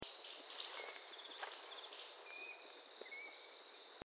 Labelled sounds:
Pied Falconet (Microhierax melanoleucos)
- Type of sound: call
- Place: Cuc Phuong NP, Vietnam
- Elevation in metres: 500
- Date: 2011-02-21 16:58